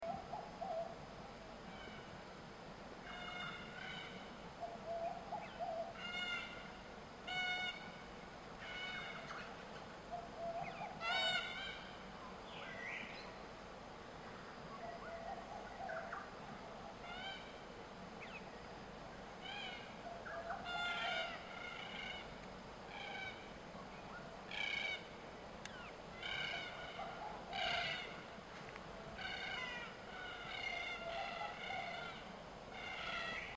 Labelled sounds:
Red-tailed Black Cockatoo (Calyptorhynchus banksii)
- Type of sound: call, flight call
- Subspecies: banksii
- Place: Rum Jungle, Coomalie Shire, Northern Territory, Australia
- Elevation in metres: 90
- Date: 2017-04-15 11:00
- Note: A flock of birds calling in flight